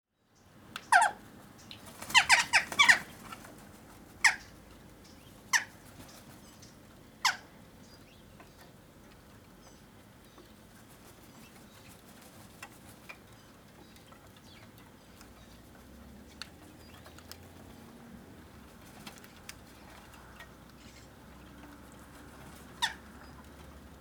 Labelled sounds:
Western Jackdaw (Coloeus monedula)
- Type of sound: call
- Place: Cordes-sur-Ciel, Tarn, Occitanie, France
- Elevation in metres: 280
- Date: 2022-12-13 09:00